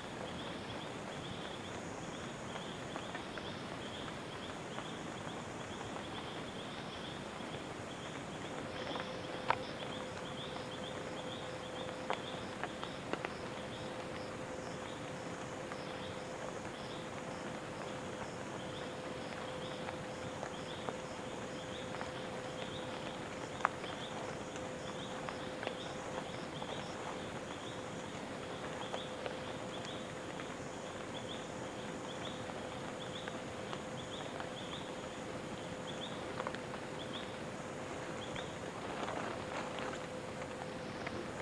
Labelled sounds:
Brilliant-thighed Poison Frog (Allobates femoralis)
- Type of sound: kilometer east of Rio Branco ?